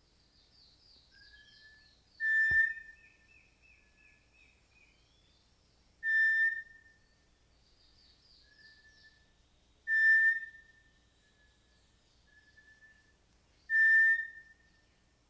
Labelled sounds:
Cinereous Tinamou (Crypturellus cinereus)
- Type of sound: song